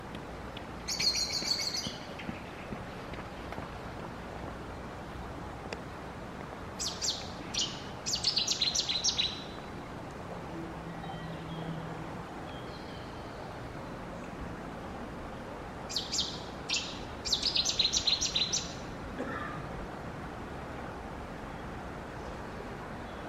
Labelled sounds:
Cetti's Warbler (Cettia cetti)
- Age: adult
- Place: Debabarrena (near Mendaro), Gipuzkoa, Euskadi, Spain
- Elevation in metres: 50
- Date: 2020-11-17 11:00